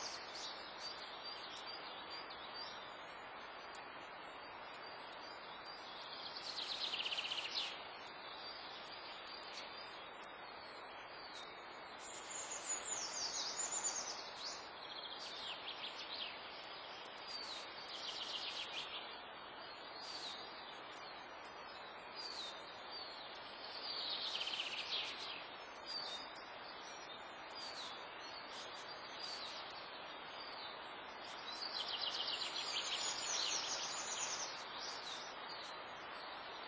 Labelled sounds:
Eurasian Treecreeper (Certhia familiaris)
- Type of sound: song